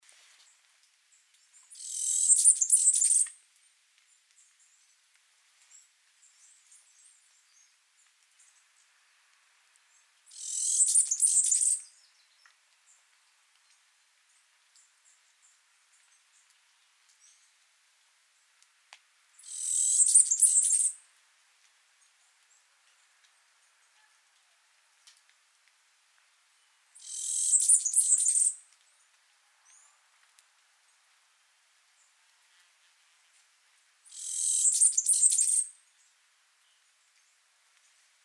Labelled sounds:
Slaty Finch (Haplospiza rustica)
- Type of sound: song
- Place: Carpish Tunnel track, Huanuco, Peru
- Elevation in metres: 2800
- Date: 2012-06-08 11:20
- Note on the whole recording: Response to playback from a male perched in chusqueoid bamboo with shrubs on bank at ridge crest